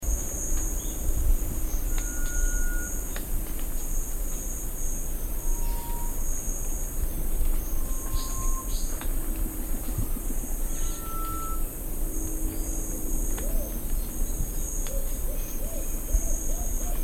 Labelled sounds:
Palau Bush Warbler (Horornis annae)
- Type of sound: song
- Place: Ngarmeduu Bay Conservation Area, Koror, Palau
- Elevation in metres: 10